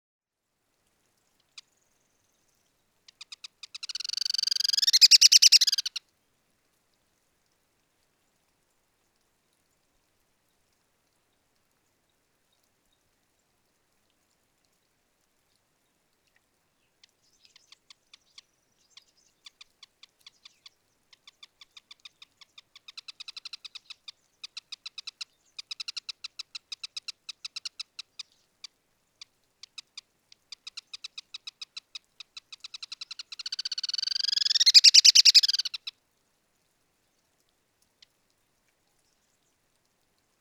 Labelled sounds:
Royal Cinclodes (Cinclodes aricomae)
- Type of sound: song
- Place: Laguna Occocco, Apurimac, Peru
- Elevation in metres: 4400
- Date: 2021-09-23 09:30
- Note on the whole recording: Songs in response to playback from a bird perched at mid-height in a tall Polylepis